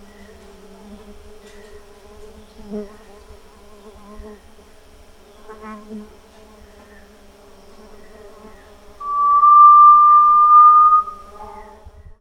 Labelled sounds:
Grey-legged Tinamou (Crypturellus duidae)
- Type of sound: song